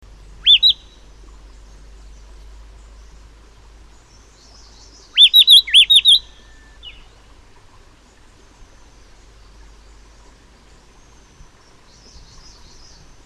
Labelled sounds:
Tawny-breasted Wren-Babbler (Spelaeornis longicaudatus)
- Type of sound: song
- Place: Shillong, Meghalaya, India
- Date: 2006-02-22